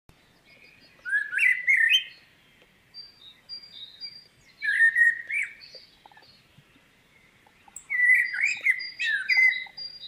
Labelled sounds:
Common Blackbird (Turdus merula)
- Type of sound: song
- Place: Oder-Spree (near Spreenhagen), Brandenburg, Germany
- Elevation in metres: 40
- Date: 2019-05-05 05:00